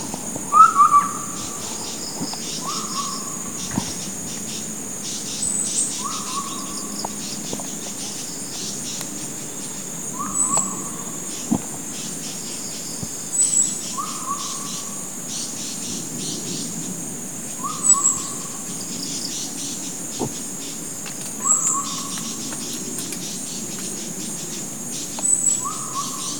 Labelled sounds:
Sunda Scimitar Babbler (Pomatorhinus bornensis)
- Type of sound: song
- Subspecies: occidentalis
- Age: adult
- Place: Gunung Arong Forest Reserve, Mersing (near Endau), Johor, Malaysia
- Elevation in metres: 10
- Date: 2019-10-13 17:00
- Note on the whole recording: Same bird as in XC505532